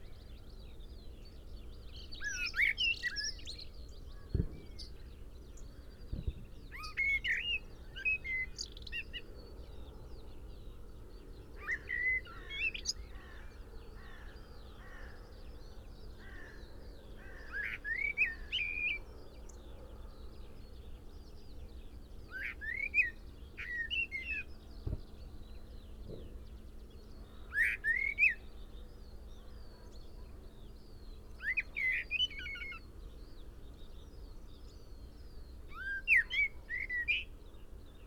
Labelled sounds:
Common Blackbird (Turdus merula)
- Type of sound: song